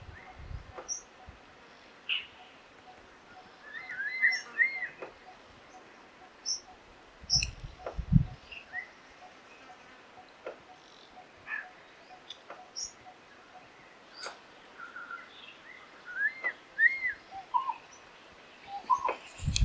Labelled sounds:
Crested Serpent Eagle (Spilornis cheela)
- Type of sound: call
- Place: Phu Wiang NP, Khon Kaen, Thailand
- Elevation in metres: 250
- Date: 2021-02-23 13:00